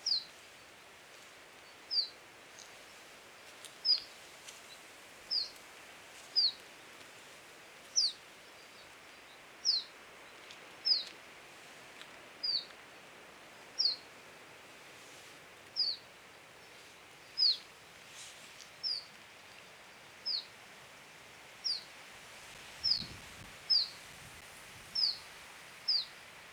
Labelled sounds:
Iberian Chiffchaff (Phylloscopus ibericus)
- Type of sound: call